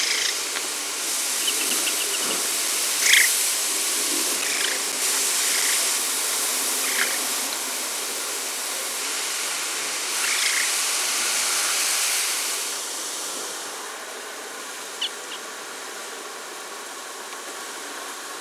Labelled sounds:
Pallid Harrier (Circus macrourus)
- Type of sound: alarm call, call, flight call, song
- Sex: male
- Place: Faye-sur-Ardin, Deux-Sèvres, Nouvelle-Aquitaine, France
- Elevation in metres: 60
- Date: 2019-05-04 13:00